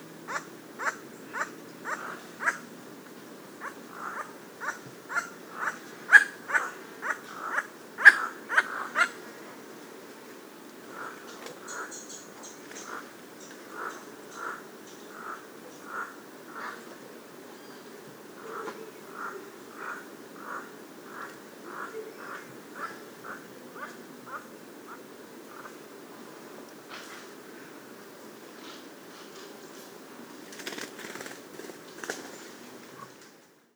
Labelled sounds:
Wagler's Toucanet (Aulacorhynchus wagleri)
- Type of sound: song